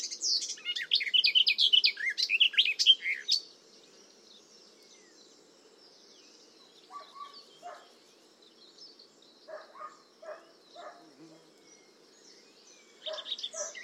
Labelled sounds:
Garden Warbler (Sylvia borin)